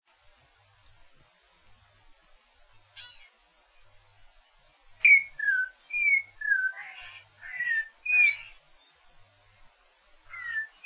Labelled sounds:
Orange-backed Troupial (Icterus croconotus)
- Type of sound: song
- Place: Presidente Hayes, Paraguay
- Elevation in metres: 120
- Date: 2001-08-21 06:30
- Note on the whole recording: Songs of one bird of unknown sex in Chaco woodland